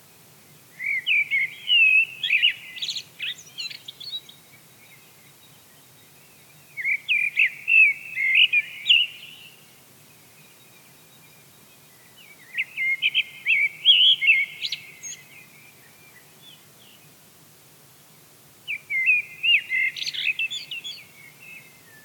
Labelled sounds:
Common Blackbird (Turdus merula)
- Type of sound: song